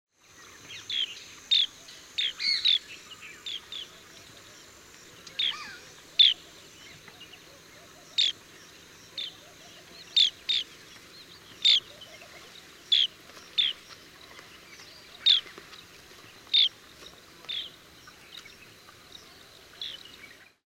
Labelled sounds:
Asian Green Bee-eater (Merops orientalis)
- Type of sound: call
- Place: Keoladeo National Park, Bharatpur, Rajasthan, India
- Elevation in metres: 170
- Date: 2019-02-19 16:00
- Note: Calls of five birds in flight